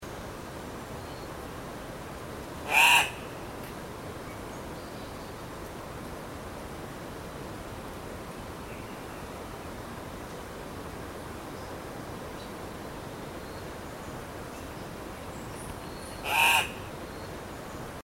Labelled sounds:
Andean Cock-of-the-rock (Rupicola peruvianus)
- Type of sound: song
- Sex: female
- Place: Florencia, Caquetá, Colombia
- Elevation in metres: 700
- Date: 2020-02-08 07:00